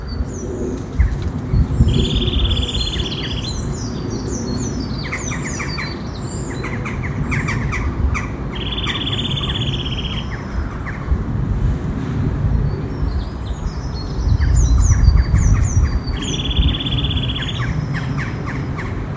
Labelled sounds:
Eurasian Nuthatch (Sitta europaea)
- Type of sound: song
- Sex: male
- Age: adult
- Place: Boundary Brook, United Kingdom
- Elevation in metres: 90
- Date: 2023-03-25 07:00